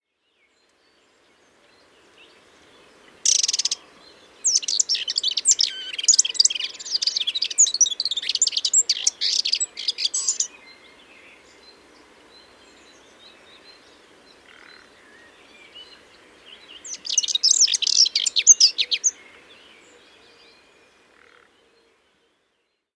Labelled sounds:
Moltoni's Warbler (Curruca subalpina)
- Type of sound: call, song
- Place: Valsamoggia (near Monteveglio Alto), Bologna, Emilia-Romagna, Italy
- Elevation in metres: 180
- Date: 2019-05-12 07:00